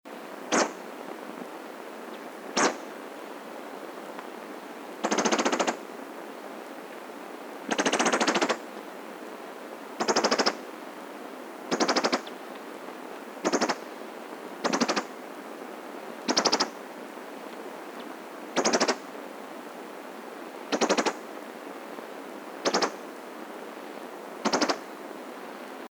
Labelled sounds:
White-bibbed Antbird (Myrmoderus loricatus)
- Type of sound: call
- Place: Santa Teresa, Espirito Santo, Brazil
- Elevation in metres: 650
- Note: Probably an alarm call